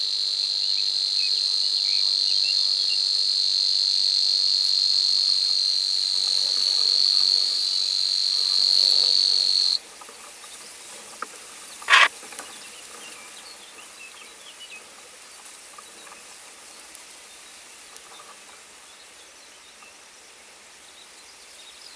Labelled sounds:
Savi's Warbler (Locustella luscinioides)